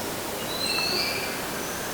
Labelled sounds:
Spot-throat (Modulatrix stictigula)
- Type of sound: call
- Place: Dibililo camp, Mafwemiro forest, Mpwapwa, Dodoma Region, Tanzania
- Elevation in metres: 1972
- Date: 2019-06-08 06:27